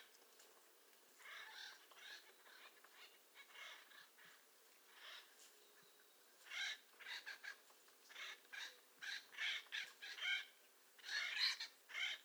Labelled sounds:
Acorn Woodpecker (Melanerpes formicivorus)
- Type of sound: call